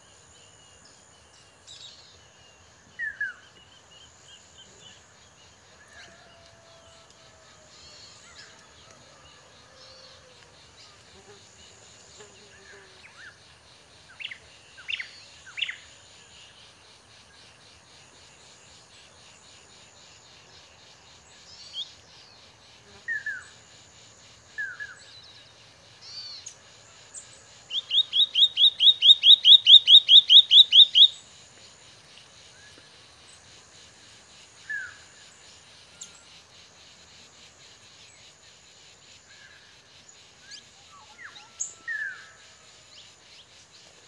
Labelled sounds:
Scrub Greenlet (Hylophilus flavipes)